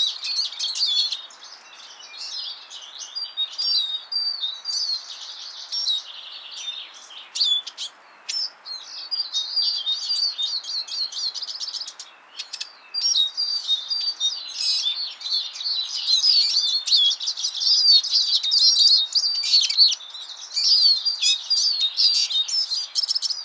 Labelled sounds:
Eurasian Siskin (Spinus spinus)